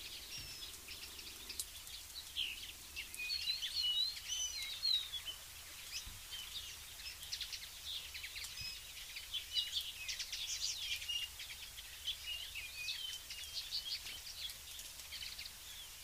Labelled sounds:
Common Linnet (Linaria cannabina)